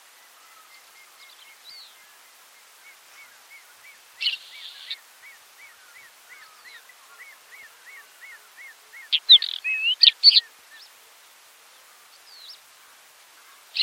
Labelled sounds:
Capped Wheatear (Oenanthe pileata)
- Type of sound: song